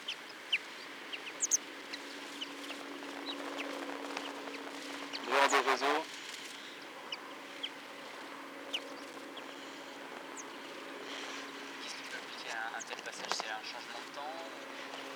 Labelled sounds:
Grey Wagtail (Motacilla cinerea)
- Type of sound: flight call
- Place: Lège-Cap-Ferret, Gironde, Nouvelle-Aquitaine, France
- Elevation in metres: 10
- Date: 2018-10-17 08:30